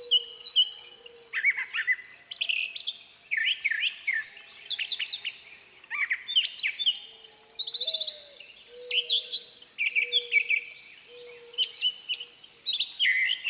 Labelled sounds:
Brown Thrasher (Toxostoma rufum)
- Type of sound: song